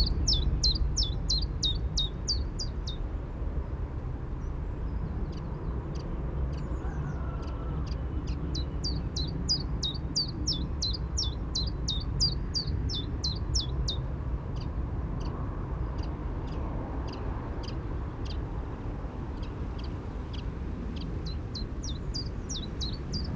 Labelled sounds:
Common Chiffchaff (Phylloscopus collybita)
- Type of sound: song